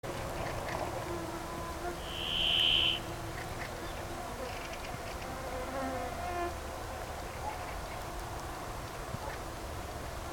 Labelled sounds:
Brambling (Fringilla montifringilla)
- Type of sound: song
- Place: Khonuu, Momskiy Natsional'nyy Ulus, Respublika Sakha (Yakutiya), Russian Federation
- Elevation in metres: 190
- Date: 2021-06-03 17:00